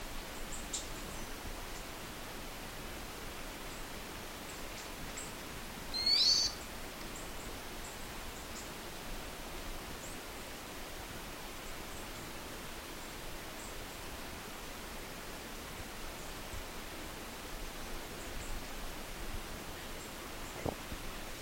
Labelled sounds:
White-banded Tyrannulet (Mecocerculus stictopterus)
- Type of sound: song
- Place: PNN Chingaza, sector Palacio, Colombia
- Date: 2005-07-05 9:45
- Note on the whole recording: score for last song